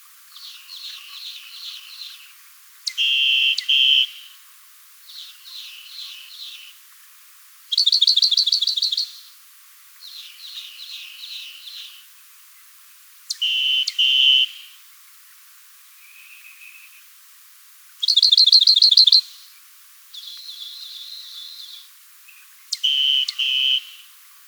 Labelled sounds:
Rock Wren (Salpinctes obsoletus)
- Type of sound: song